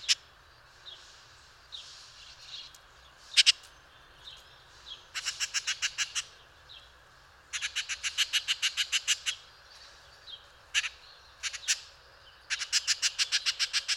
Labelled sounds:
Black-backed Oriole (Icterus abeillei)
- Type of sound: call